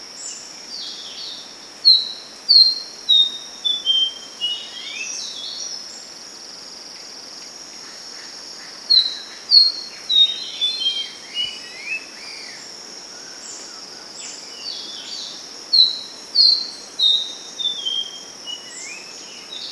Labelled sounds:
Peleng Fantail (Rhipidura habibiei)